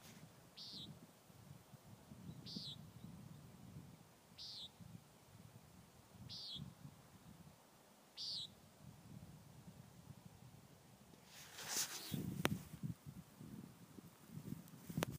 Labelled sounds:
Common Nighthawk (Chordeiles minor)
- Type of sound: flight call
- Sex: male
- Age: adult
- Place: Greater Vancouver A (near Richmond), Greater Vancouver, British Columbia, Canada
- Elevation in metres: 0
- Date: 2020-06-02 21:30